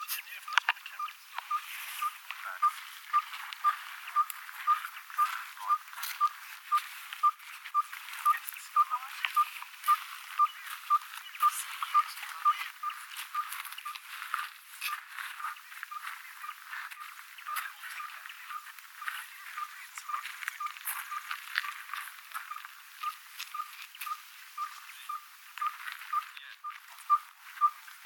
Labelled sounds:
Red-fronted Tinkerbird (Pogoniulus pusillus)
- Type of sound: call
- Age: adult
- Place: Borena, Oromia, Ethiopia
- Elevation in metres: 1100
- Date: 2019-11-03 09:30
- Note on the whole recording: Calls from single individual perched in acacia tree, about 9 meters above ground